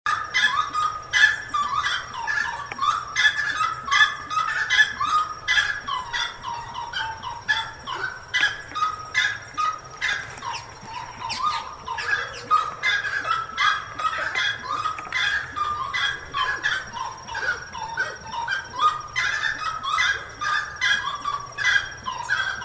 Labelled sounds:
Grey-cowled Wood Rail (Aramides cajaneus)
- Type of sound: song
- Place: Garzón, Huila, Colombia
- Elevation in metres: 1500
- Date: 2020-09-09 10:00